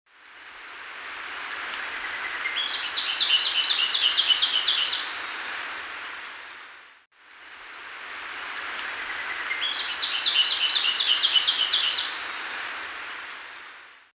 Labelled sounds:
Sepia-brown Wren (Cinnycerthia olivascens)
- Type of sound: song
- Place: Esmeraldas: El Cristal Alto, Río Pachamama valley, Ecuador
- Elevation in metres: 1250